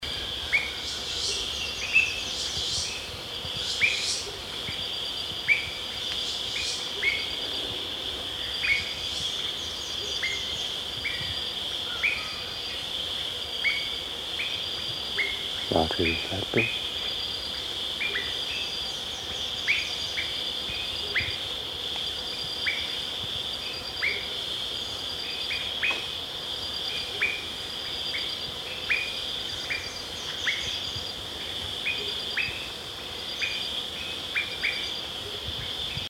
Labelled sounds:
Swainson's Thrush (Catharus ustulatus)
- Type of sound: call
- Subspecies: swainsoni
- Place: Napo: Napo Galeras, Ecuador
- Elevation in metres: 1175
- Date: 2005-04-02 05:58